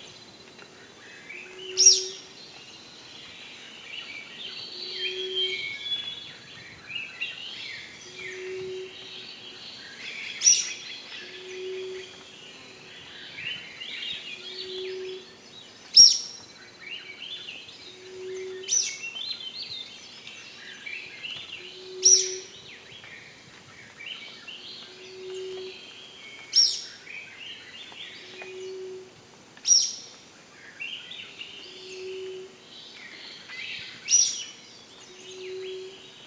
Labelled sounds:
Scaly-throated Foliage-gleaner (Anabacerthia variegaticeps)
- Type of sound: call